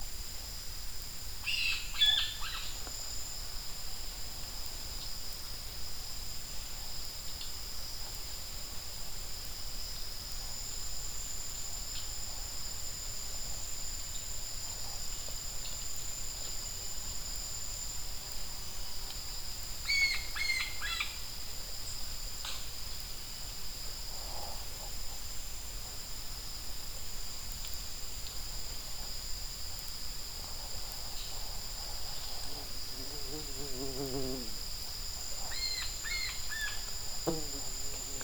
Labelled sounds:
Cream-colored Woodpecker (Celeus flavus)